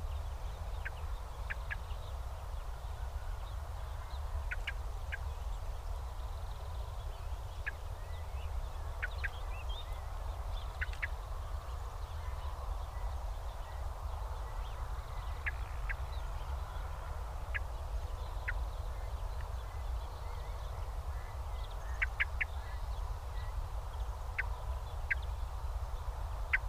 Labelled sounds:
Common Blackbird (Turdus merula)
- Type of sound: call